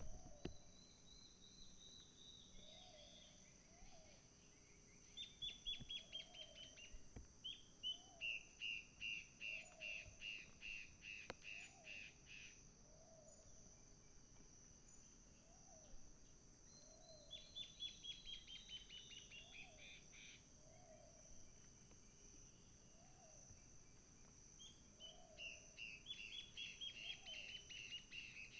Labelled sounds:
Yellow-browed Antbird (Hypocnemis hypoxantha)
- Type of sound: song